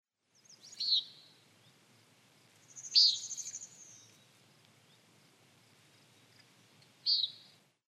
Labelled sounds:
Common Nighthawk (Chordeiles minor)
- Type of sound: song
- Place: Carden Alvar, ON, Canada
- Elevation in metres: 50
- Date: 2008-05-24